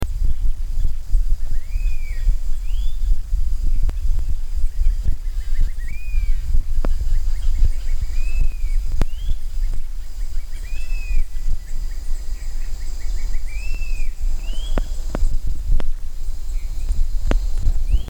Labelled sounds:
Black Hawk-Eagle (Spizaetus tyrannus)
- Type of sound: flight call
- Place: Pantiacolla Lodge, Manu, Madre de Dios, Peru
- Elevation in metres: 400
- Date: 2003-09-07 12:00